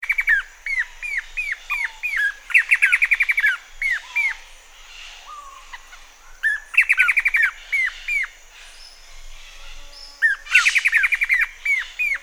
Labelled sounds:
Blackish Antbird (Cercomacroides nigrescens)
- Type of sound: song
- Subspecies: approximans
- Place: Porto Velho, Rondônia, Brazil
- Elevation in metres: 100
- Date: 2015-10-30 08:00